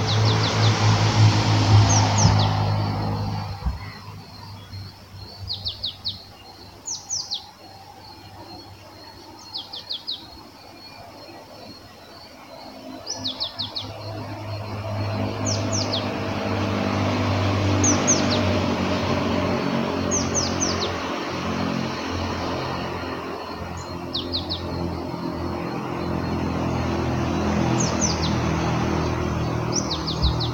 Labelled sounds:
Cinereous Tit (Parus cinereus)
- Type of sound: song